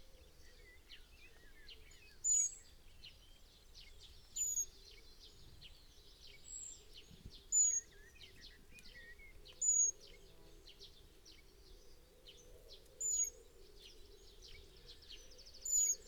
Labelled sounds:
Eurasian Treecreeper (Certhia familiaris)
- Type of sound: call